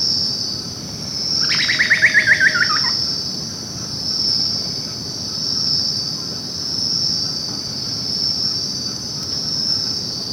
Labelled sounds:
Amazonian Barred Woodcreeper (Dendrocolaptes certhia)